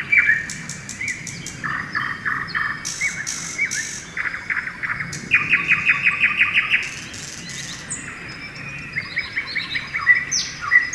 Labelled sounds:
Thrush Nightingale (Luscinia luscinia)
- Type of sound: song